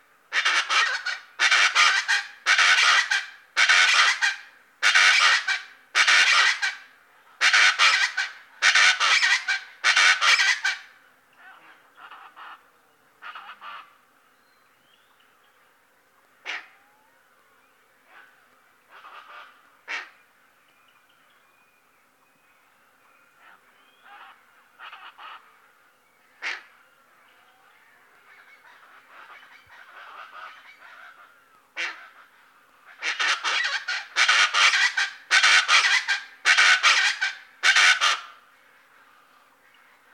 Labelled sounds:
Chaco Chachalaca (Ortalis canicollis)